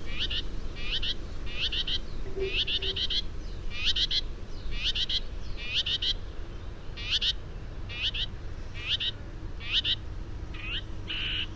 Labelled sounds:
Common Whitethroat (Curruca communis)
- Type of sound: alarm call